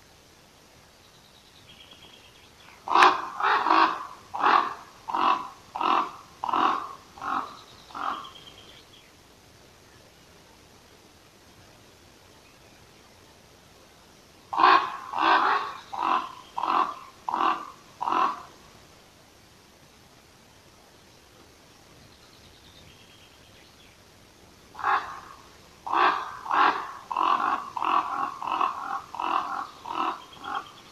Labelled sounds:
Northern Raven (Corvus corax)
- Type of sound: call